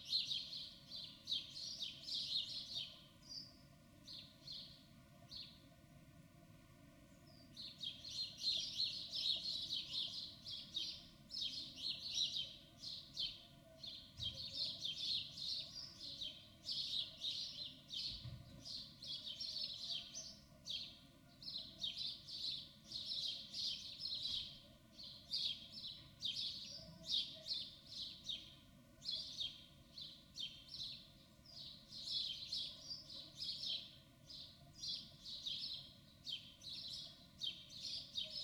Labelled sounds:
House Sparrow (Passer domesticus)